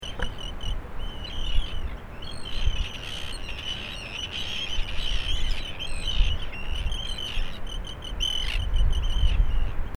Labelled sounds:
Arctic Tern (Sterna paradisaea)
- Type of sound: call, flight call
- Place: Mainland (near Virkie), Shetland Islands, Scotland, United Kingdom
- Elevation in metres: 0
- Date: 2021-06-17 15:30
- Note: Calls from birds bathing on pool close to shore, mainly adults and at least one first-summer